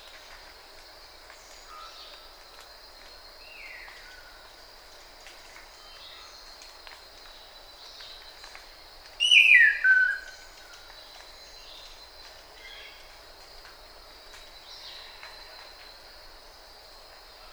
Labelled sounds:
Long-tailed Manakin (Chiroxiphia linearis)